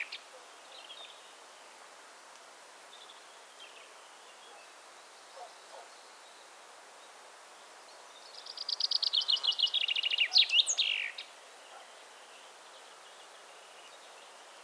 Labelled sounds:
Common Chaffinch (Fringilla coelebs)
- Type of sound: song